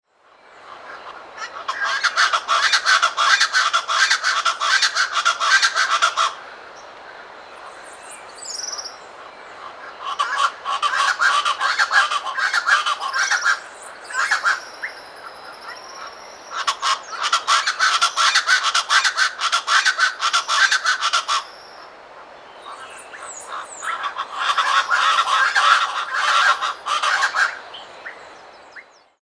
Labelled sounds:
Speckled Chachalaca (Ortalis guttata)
- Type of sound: song
- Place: Cock-of-the-Rock Lodge, San Pedro, Pilcopata Road, Dpto. Cusco, Peru
- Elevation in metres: 1400
- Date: 2016-12-25